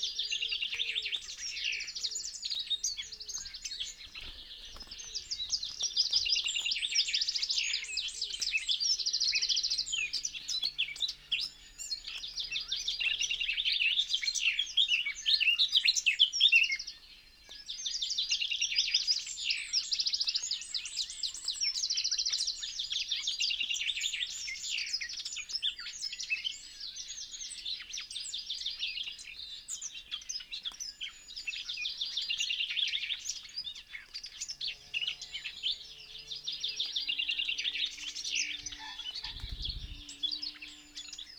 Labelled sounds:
Eurasian Blackcap (Sylvia atricapilla)
- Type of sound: song